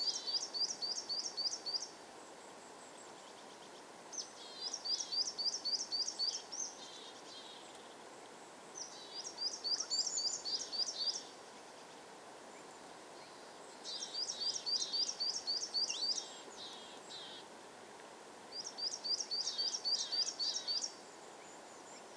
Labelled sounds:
Coal Tit (Periparus ater)